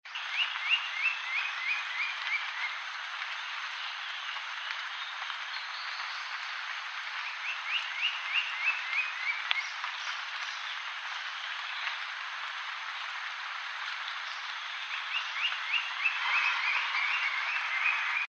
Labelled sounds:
Red-billed Scythebill (Campylorhamphus trochilirostris)
- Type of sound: song
- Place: Orellana, Ecuador
- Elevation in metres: 240
- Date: 2012-12-22 07:30